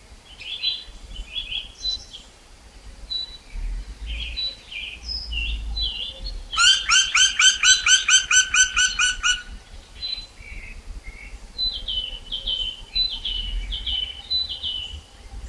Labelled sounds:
Black Woodpecker (Dryocopus martius)
- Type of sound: song